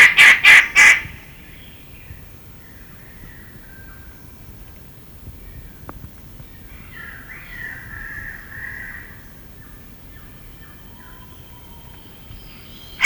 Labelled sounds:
Standardwing (Semioptera wallacii)
- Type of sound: song
- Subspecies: halmaherae
- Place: Halmahera; near Domato (Kali Batu Putih), Indonesia
- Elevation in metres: 130